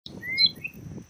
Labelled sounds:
Black-and-white Monjita (Heteroxolmis dominicana)
- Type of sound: song
- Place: São Francisco de Paula, Rio Grande do Sul, Brazil
- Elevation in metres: 900
- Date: 2018-03-06 14:56